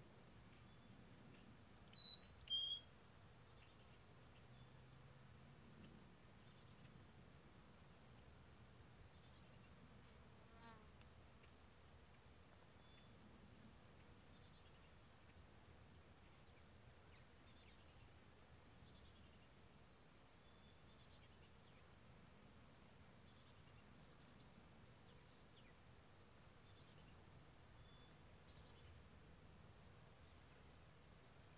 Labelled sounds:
Carolina Chickadee (Poecile carolinensis)